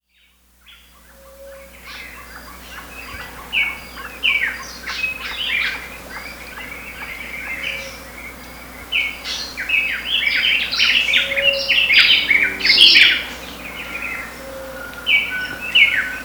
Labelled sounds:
Buff-breasted Wren (Cantorchilus leucotis)
- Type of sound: duet, song
- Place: Finca La Bretaña, Vereda Guaracuara, San Luis de Palenque, Casanare, Colombia
- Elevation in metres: 190
- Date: 2012-07-07 10:20
- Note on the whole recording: Bosque de galeria, 20 m del mic.Reference:OHMJPLCA2815